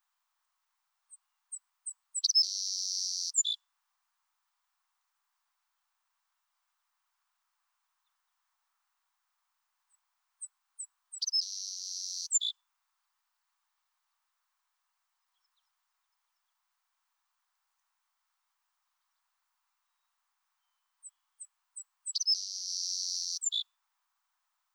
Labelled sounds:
Savannah Sparrow (Passerculus sandwichensis)
- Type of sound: song
- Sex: male
- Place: Whitehorse, Yukon, Canada
- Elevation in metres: 1500
- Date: 2021-07-01 05:00